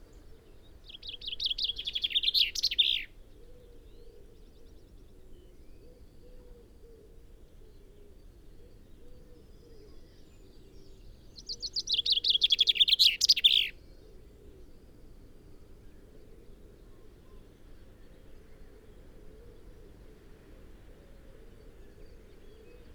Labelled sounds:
Common Chaffinch (Fringilla coelebs)
- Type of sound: song